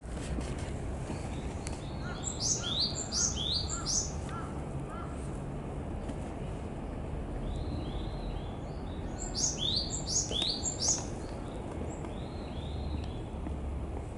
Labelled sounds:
Japanese Tit (Parus minor)
- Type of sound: song
- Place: Kōtō-ku, Tōkyō-to, Japan
- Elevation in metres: 10
- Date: 2018-05-01 07:34